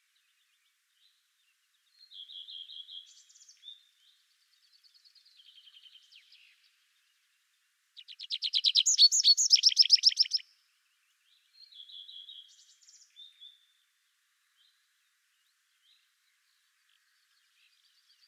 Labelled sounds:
Tree Pipit (Anthus trivialis)
- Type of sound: song